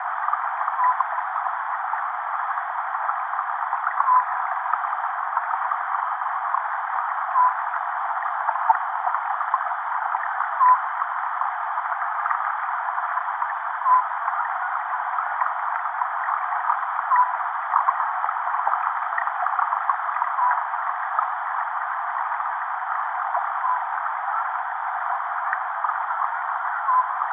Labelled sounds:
Cyprus Scops Owl (Otus cyprius)
- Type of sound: song
- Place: Limasol, Cyprus
- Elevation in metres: 1000
- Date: 2016-07-28 21:00